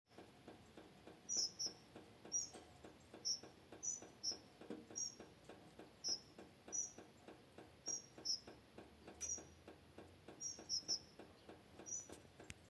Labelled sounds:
Dunnock (Prunella modularis)
- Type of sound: call
- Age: adult
- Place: San Giovanni in Fiore, Provincia di Cosenza, Calabria, Italy
- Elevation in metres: 1000
- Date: 2023-02-13 10:45